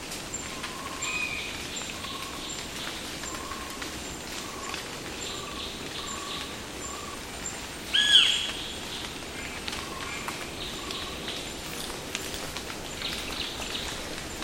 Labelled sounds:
Banded Woodpecker (Chrysophlegma miniaceum)
- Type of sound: call